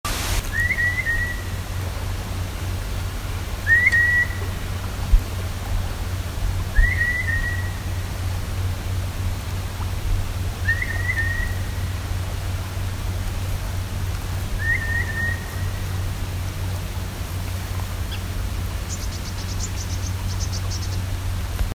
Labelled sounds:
Eurasian Curlew (Numenius arquata)
- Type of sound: call
- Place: Stockholms län, Sweden
- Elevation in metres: 10
- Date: 2018-07-10 11:53